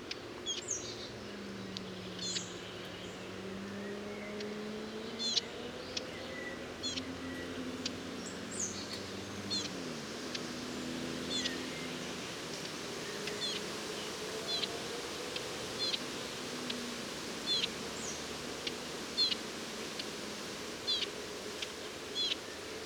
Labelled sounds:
Eurasian Blackcap (Sylvia atricapilla)